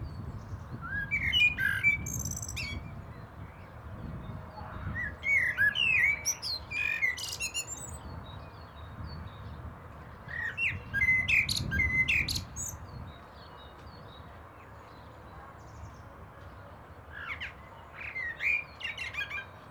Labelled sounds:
Common Blackbird (Turdus merula)